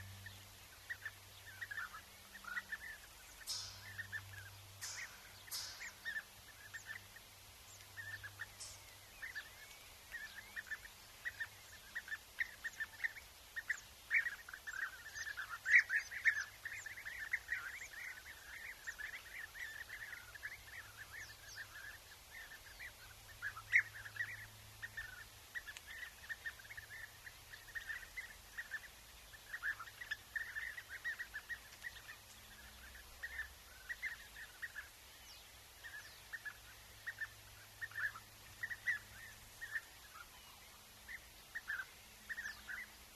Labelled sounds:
European Bee-eater (Merops apiaster)